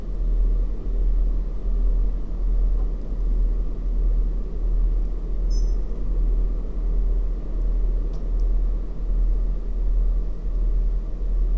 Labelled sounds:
Spotted Flycatcher (Muscicapa striata)
- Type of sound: nocturnal flight call
- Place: Rosslare Harbour, Wexford, County Wexford, Ireland
- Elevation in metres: 20
- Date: 2023-09-08 00:00